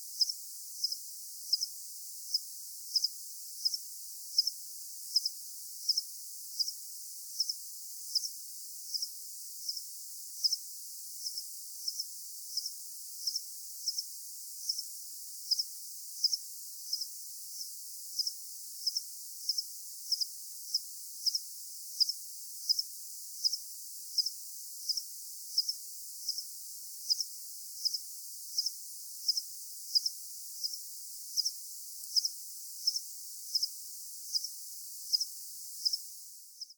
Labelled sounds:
Meadow Pipit (Anthus pratensis)
- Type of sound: alarm call